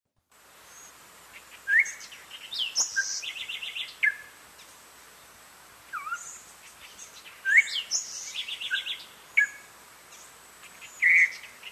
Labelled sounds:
Black-striped Sparrow (Arremonops conirostris)
- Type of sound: song
- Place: Nicaragua Las Delicias, Nicaragua
- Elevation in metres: 0